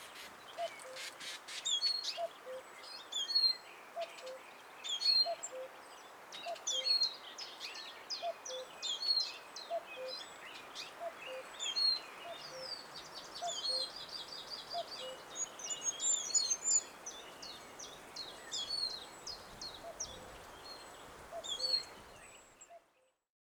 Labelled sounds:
Eurasian Siskin (Spinus spinus)
- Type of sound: call